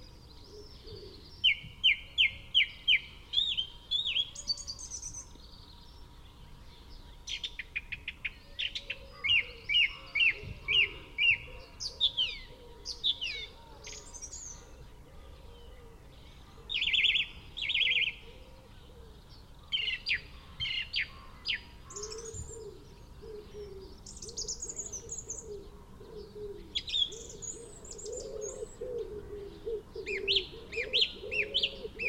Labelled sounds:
Song Thrush (Turdus philomelos)
- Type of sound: song